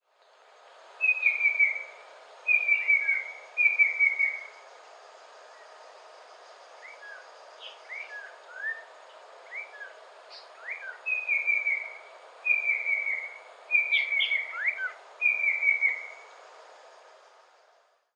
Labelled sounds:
Banded Bay Cuckoo (Cacomantis sonneratii)
- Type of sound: song
- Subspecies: sonneratii
- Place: Perlis (near Kaki Bukit), Perlis, Malaysia
- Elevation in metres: 220
- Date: 2024-02-12 14:00